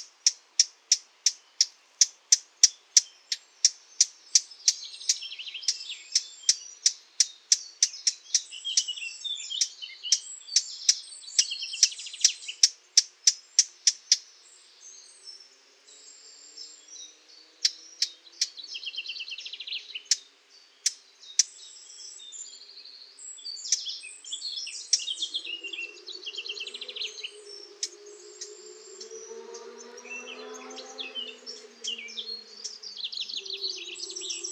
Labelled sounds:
Eurasian Blackcap (Sylvia atricapilla)